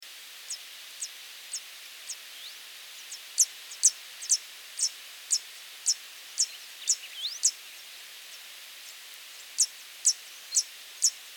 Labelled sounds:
Sparkling Violetear (Colibri coruscans)
- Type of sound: song
- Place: Middle Cerro Tunari, Cochabamba dept., Bolivia
- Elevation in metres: 3400
- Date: 2000-02-05 09:15